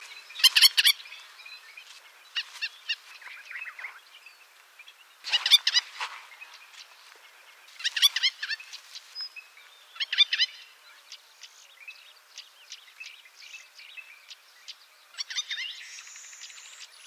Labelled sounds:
African Wattled Lapwing (Vanellus senegallus)
- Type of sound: alarm call, call
- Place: Sao Hill, Mufindi, Iringa Region, Tanzania
- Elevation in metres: 1900
- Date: 2018-12-28 13:00
- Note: Zoom H5 Telinga Mk2: in grass plain surrounded by bush, had fledged chicks with the adults